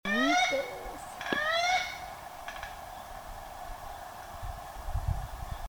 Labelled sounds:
Black-billed Mountain Toucan (Andigena nigrirostris)
- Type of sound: song
- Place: Parque Nacional Natural Chingaza, Cundinamarca, Colombia
- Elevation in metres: 3200
- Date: 2011-12-30 08:00